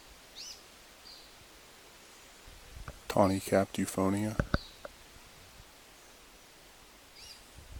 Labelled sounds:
Tawny-capped Euphonia (Euphonia anneae)
- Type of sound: call
- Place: TCU Research Station, Costa Rica
- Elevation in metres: 650
- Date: 2011-03-15
- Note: part of a mixed flock, only called twice, cut out dead space, communication call?